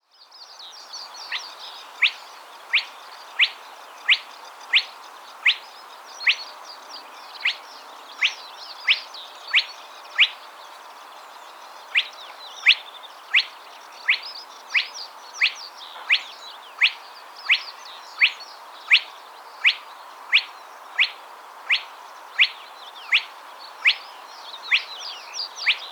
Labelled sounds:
Spotted Crake (Porzana porzana)
- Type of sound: song
- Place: Viikki-Vanhankaupunginlahti, Helsinki, Uusimaa, Finland
- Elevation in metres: 0
- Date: 2021-06-28 07:50